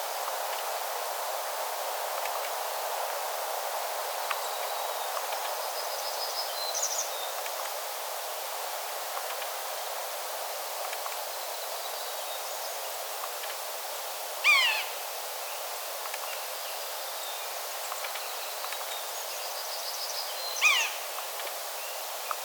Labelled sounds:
Red-breasted Sapsucker (Sphyrapicus ruber)
- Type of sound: call
- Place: Buck Peak Area, Klamath County, Oregon, United States
- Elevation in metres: 1400
- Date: 2021-06-03 12:18